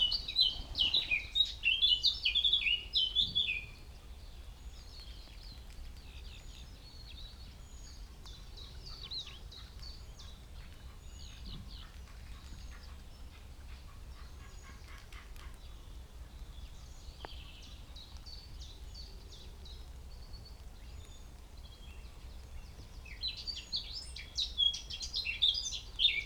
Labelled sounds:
Eurasian Blackcap (Sylvia atricapilla)
- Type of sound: song